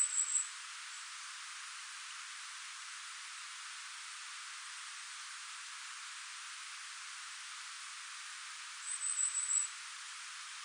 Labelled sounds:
Goldcrest (Regulus regulus)
- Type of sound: call